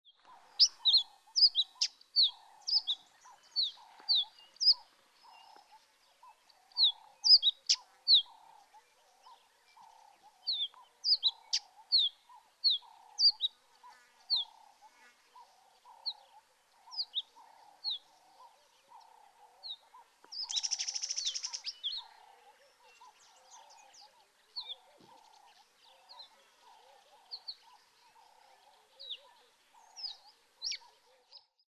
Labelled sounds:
Karoo Scrub Robin (Cercotrichas coryphoeus)
- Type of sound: song
- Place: Tangua river bridge south of Calvinia, Northern Cape, South Africa
- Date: 2017-09-19 15:00